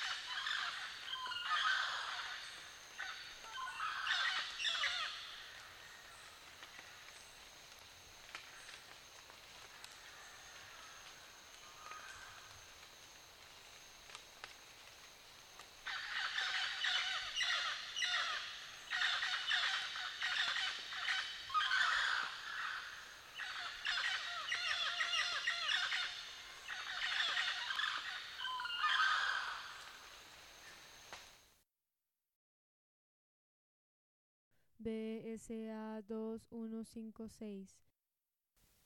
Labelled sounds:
Southern Mealy Amazon (Amazona farinosa)